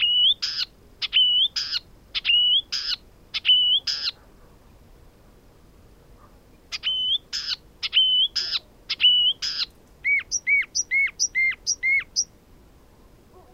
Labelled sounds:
Blyth's Reed Warbler (Acrocephalus dumetorum)
- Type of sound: song